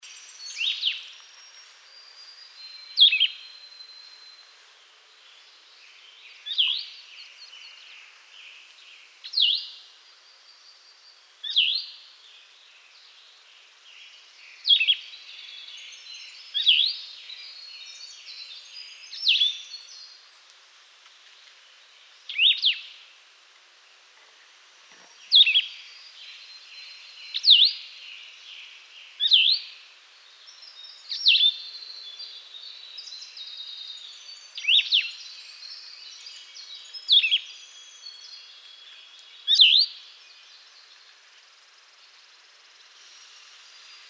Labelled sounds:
Blue-headed Vireo (Vireo solitarius)
- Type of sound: song
- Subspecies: solitarius
- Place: Beatton Provincial Park, British Columbia, Canada
- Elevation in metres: 700
- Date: 2014-06-18 05:22
- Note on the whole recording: from the canopy of aspens; ID presumed; two types of song, including the more excited, chattery song with a last little trill at 0:59, the trill repeated at 1:22.5; Individual No 1, first recording of it